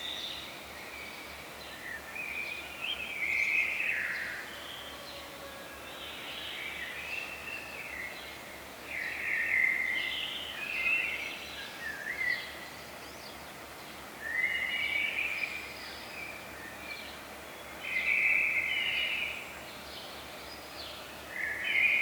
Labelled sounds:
Common Blackbird (Turdus merula)
- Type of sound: song